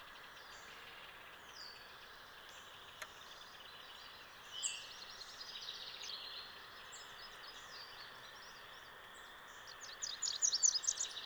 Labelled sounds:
Blackburnian Warbler (Setophaga fusca)